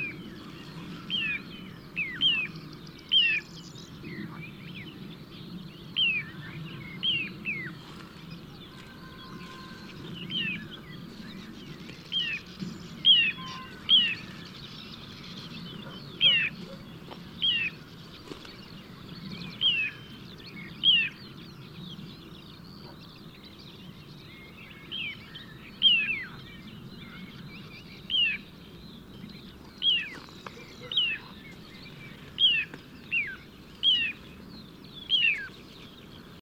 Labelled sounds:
Little Ringed Plover (Charadrius dubius)
- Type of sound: call